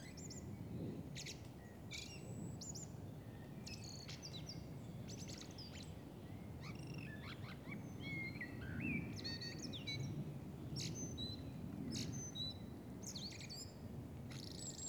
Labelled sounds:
Common Blackbird (Turdus merula)
- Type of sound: song